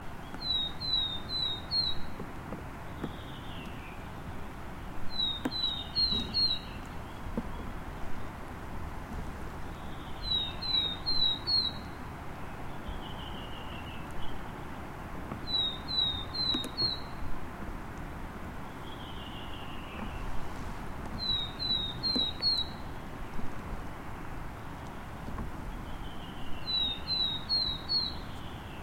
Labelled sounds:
Willow Tit (Poecile montanus)
- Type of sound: Song
- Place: Straumsbukta, Norway
- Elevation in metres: 50
- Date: 2009-06-01 09:00